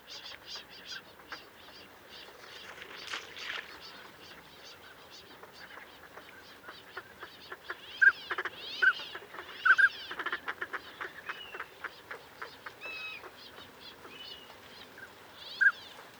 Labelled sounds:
Northern Pintail (Anas acuta)
- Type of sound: call